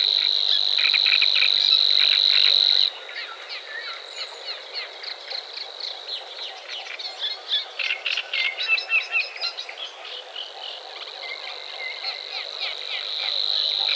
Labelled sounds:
Savi's Warbler (Locustella luscinioides)
- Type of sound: song